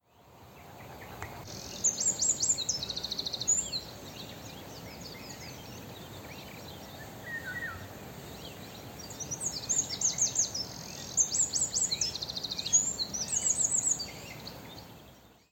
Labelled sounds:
Eurasian Wren (Troglodytes troglodytes)
- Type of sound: song
- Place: Soto del Real - Reserva de la biosfera Cuencas altas de los ríos Manzanares, Lozoya y Guadarrama, Spain
- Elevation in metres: 900
- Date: 2020-05-05 8:55